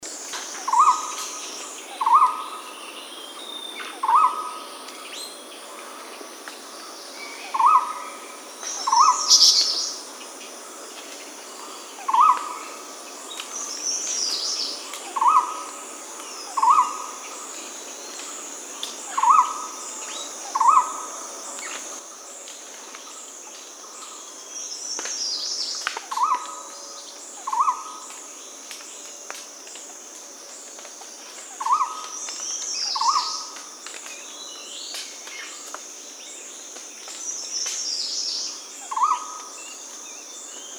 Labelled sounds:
Necklaced Barbet (Psilopogon auricularis)
- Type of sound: song
- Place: east of Ho Tuyen Lam Lake, Dalat Plateau, Lam Ha District, Lâm Đồng, Vietnam
- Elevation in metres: 1500
- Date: 2014-03-04 07:56